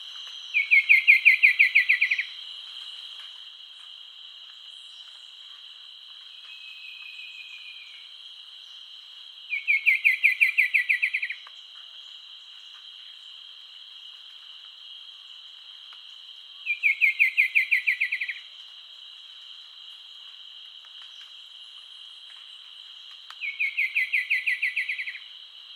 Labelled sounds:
Bicolored Antvireo (Dysithamnus occidentalis)
- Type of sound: song
- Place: PNN Tatamá - Cerro Montezuma, Colombia
- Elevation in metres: 2000
- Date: 2017-01-16 07:30